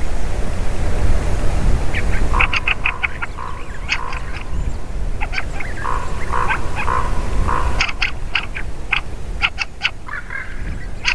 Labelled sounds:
Fieldfare (Turdus pilaris)
- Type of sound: song